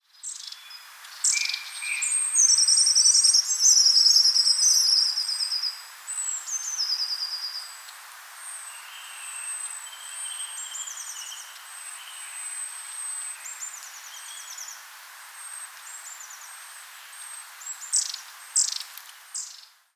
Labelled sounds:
Long-tailed Tit (Aegithalos caudatus)
- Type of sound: alarm call, call
- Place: Tychy, Tychy, śląskie, Poland
- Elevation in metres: 260
- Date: 2019-03-07 17:30
- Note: The same birds as XC460678. Mixed forest, high pass filter 2000 Hz. ZOOM H1